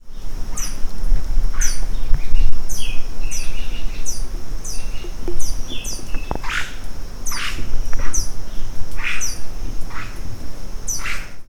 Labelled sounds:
Scale-throated Hermit (Phaethornis eurynome)
- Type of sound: alarm call, call
- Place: General Manuel Belgrano, Misiónes, Argentina
- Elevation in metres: 240
- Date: 2016-04-09 08:00